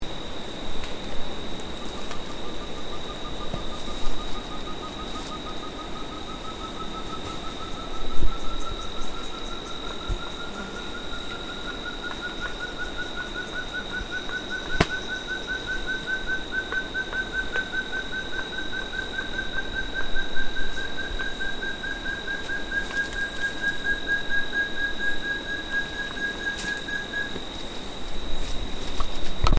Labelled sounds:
Schwartz's Antthrush (Chamaeza turdina)
- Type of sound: song
- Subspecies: turdina
- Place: PNN Cueva de los Guácharos, Acevedo, Huila, Colombia
- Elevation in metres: 2000
- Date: 2017-10-02 08:00